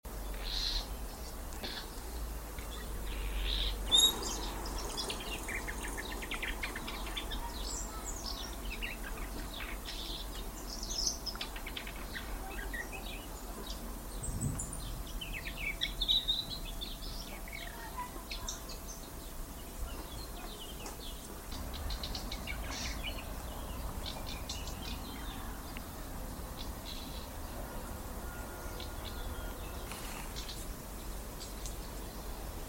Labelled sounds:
Common Nightingale (Luscinia megarhynchos)
- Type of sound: begging call, call, subsong
- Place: Estuário do Âncora, Caminha, Viana do Castelo, Portugal
- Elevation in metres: 0
- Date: 2022-08-06 9:10